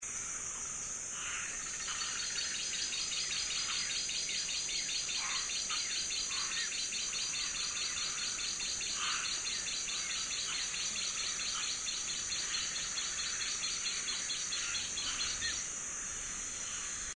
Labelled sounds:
Banded Prinia (Prinia bairdii)
- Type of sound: call
- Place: Ivindo, Ogooue-Ivindo, Gabon
- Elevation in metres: 550
- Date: 2018-09-29 06:00
- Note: Can anyone help me ID the whistling in this recording (not the Banded Prinia)?